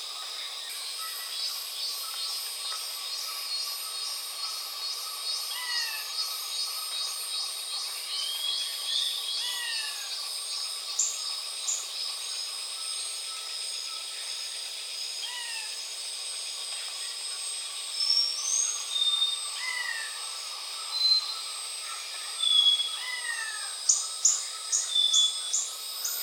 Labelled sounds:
Slate-colored Grosbeak (Saltator grossus)
- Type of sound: call